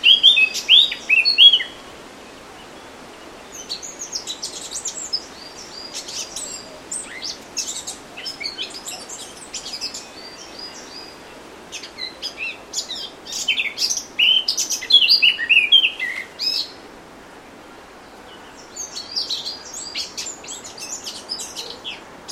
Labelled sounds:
Eurasian Blackcap (Sylvia atricapilla)
- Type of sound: song